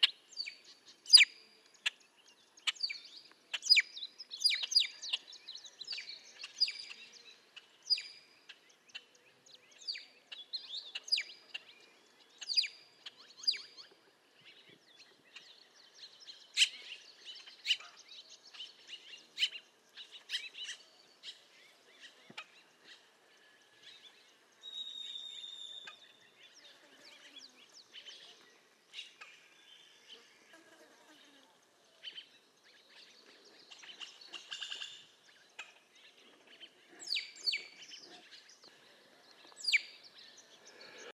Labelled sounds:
Great-tailed Grackle (Quiscalus mexicanus)
- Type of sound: call